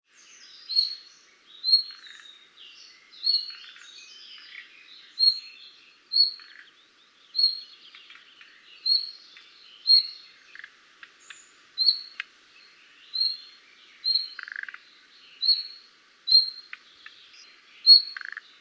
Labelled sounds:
Thrush Nightingale (Luscinia luscinia)
- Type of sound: alarm call
- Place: Kråks skjutfält, Karlsborg, Västergötland, Sweden
- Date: 2008-06-28